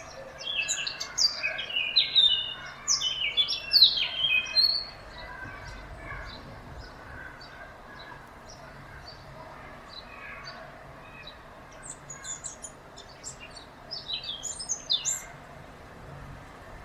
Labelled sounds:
Eurasian Blackcap (Sylvia atricapilla)
- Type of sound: song